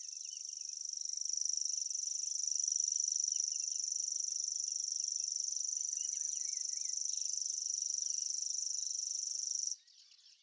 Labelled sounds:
Common Grasshopper Warbler (Locustella naevia)
- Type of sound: song